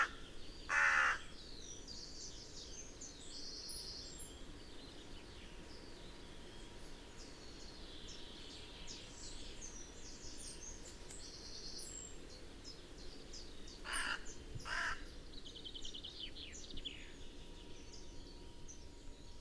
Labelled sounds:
Carrion Crow (Corvus corone)
- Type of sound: call, flight call
- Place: Ryedale District (near Weaverthorpe), North Yorkshire, England, United Kingdom
- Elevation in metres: 120
- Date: 2017-07-05 05:29